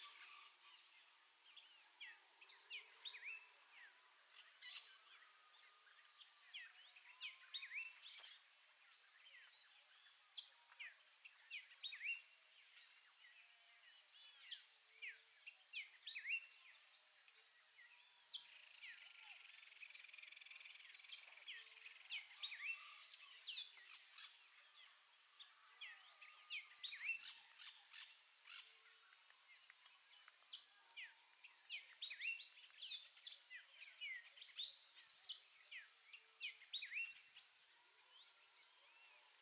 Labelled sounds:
Olivaceous Saltator (Saltator olivascens)
- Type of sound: song
- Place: Colosó, Sucre, Colombia
- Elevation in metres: 130
- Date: 2017-02-17 09:30
- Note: Farmland near edge of town. Recording high-pass filtered